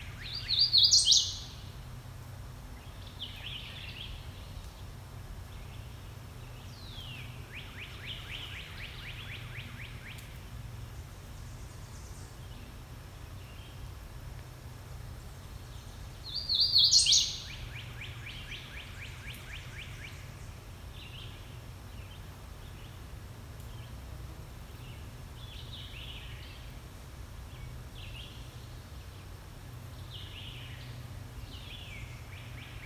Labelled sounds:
Hooded Warbler (Setophaga citrina)
- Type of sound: song